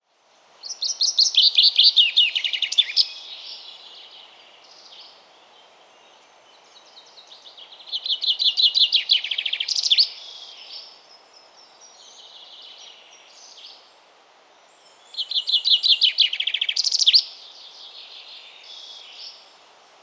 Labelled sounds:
Common Chaffinch (Fringilla coelebs)
- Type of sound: song
- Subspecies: coelebs
- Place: Puilaurens, Aude, Occitanie, France
- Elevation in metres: 950
- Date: 2020-07-05 10:00